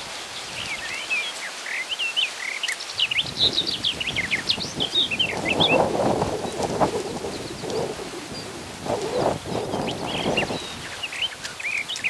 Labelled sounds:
Garden Warbler (Sylvia borin)